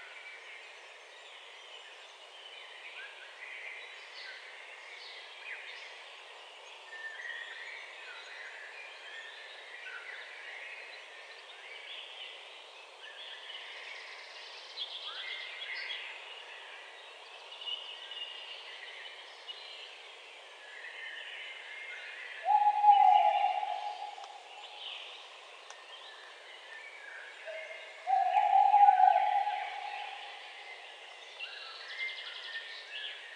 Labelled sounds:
Tawny Owl (Strix aluco)
- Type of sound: song